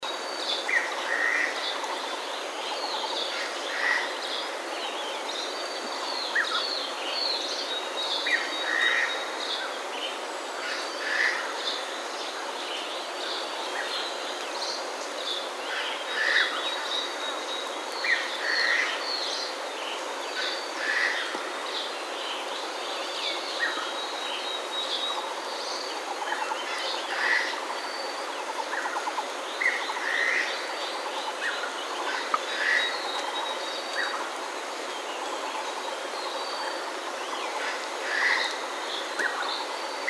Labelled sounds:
Taiwan Bamboo Partridge (Bambusicola sonorivox)
- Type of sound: call
- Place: Aowanda, Nantou County, Taiwan
- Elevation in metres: 1300
- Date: 2014-05-01 10:45
- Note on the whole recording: Typical quiet calls from a pair of birds. Probably the same pair as on XC188330